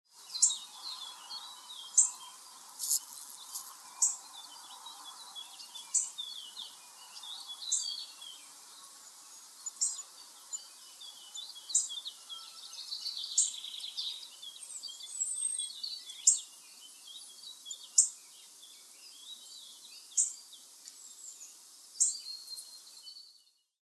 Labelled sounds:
Hawfinch (Coccothraustes coccothraustes)
- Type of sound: call, flight call
- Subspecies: coccothraustes
- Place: Trebišov, Košický kraj, Slovakia
- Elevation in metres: 110
- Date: 2019-04-15 14:00